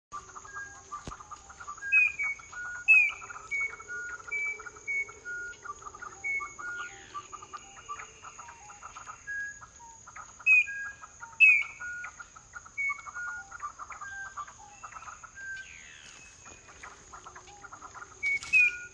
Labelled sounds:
Song Wren (Cyphorhinus phaeocephalus)
- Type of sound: song
- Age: adult
- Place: Pipeline road, Panama
- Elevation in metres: 50
- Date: 2021-03-14 07:31